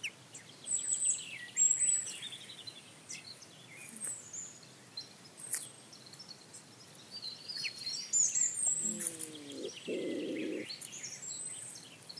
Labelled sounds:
Common Wood Pigeon (Columba palumbus)